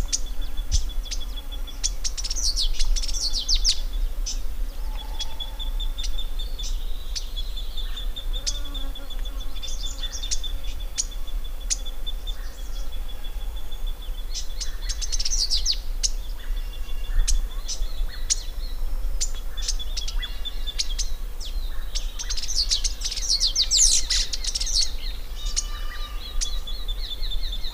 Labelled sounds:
Bannerman's Weaver (Ploceus bannermani)